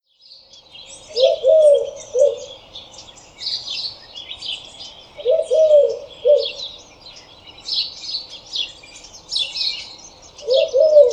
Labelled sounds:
Eurasian Collared Dove (Streptopelia decaocto)
- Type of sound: call
- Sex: male
- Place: Rossano (near Rossano Stazione), Provincia di Cosenza, Calabria, Italy
- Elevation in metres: 70
- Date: 2022-02-27 07:09